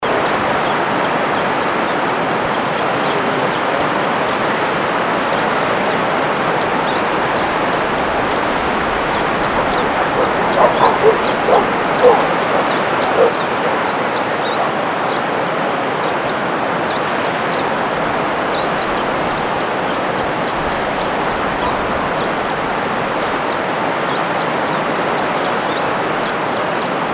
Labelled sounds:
Plushcap (Catamblyrhynchus diadema)
- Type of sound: song after playback
- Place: Abra Malaga, Peru
- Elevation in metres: 3500
- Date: 2008-12-04 10:00